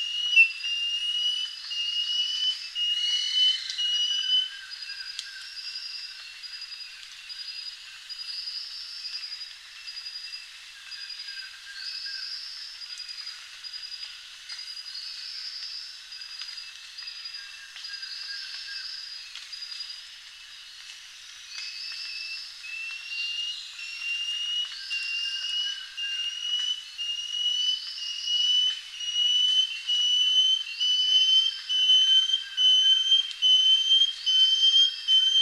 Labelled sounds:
Banded Antbird (Dichrozona cincta)
- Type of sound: song
- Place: Rio Cristalino Jungle Lodge, Mato Grosso, Brazil
- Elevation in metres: 200
- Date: 2005-07-21 06:15
- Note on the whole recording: ID certainty 100%. (Archiv. tape 372 side A track 3 seq. A)